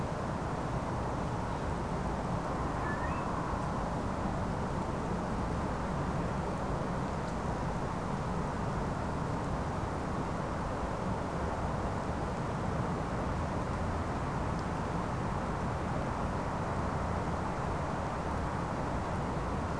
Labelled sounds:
Eurasian Curlew (Numenius arquata)
- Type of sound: nocturnal flight call
- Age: adult
- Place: Great Britain (near Shirley), West Midlands, England, United Kingdom
- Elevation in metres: 130
- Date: 2024-02-16 22:13
- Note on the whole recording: - 10 gain applied to this recording of (a) Curlew migrating at night over a suburban housing estate